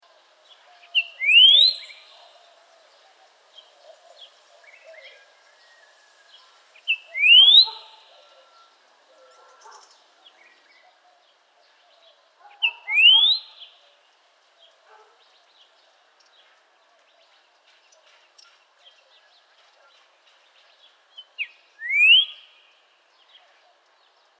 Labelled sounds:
Cinnamon-bellied Saltator (Saltator grandis)
- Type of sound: song
- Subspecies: vigorsii
- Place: Alamos, Sonora, Mexico
- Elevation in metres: 300
- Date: 2019-07-26 16:53
- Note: northern end of range as recent colonist; not seen; singing in residential yard, presumably the same as recorded earlier this week